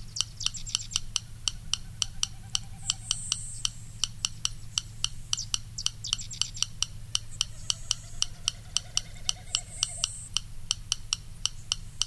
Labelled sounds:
Yellow Rail (Coturnicops noveboracensis)
- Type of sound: song